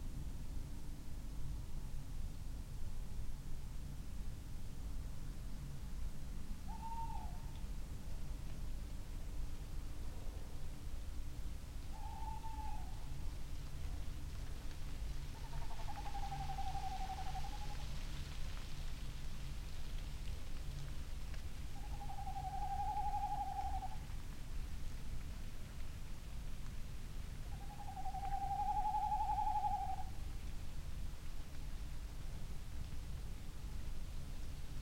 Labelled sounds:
Tawny Owl (Strix aluco)
- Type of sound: call